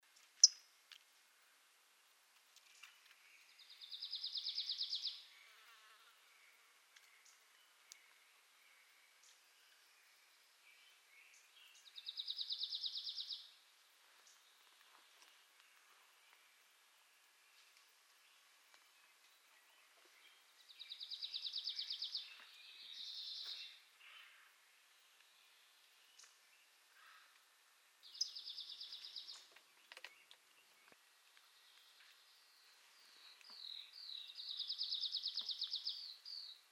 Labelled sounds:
Hooded Warbler (Setophaga citrina)
- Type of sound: call
- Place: South Fork Cave Creek Canyon, Chiricahua Mountains, Cochise County, Arizona, United States
- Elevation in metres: 1600
- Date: 2016-05-19 07:39